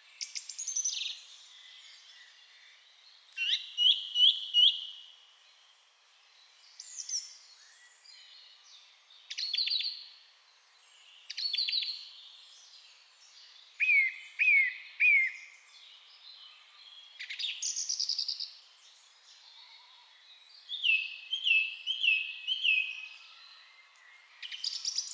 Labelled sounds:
Song Thrush (Turdus philomelos)
- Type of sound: song